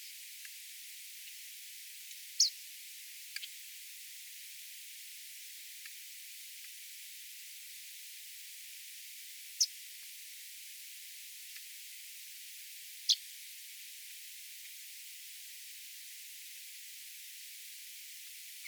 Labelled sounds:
Cretzschmar's Bunting (Emberiza caesia)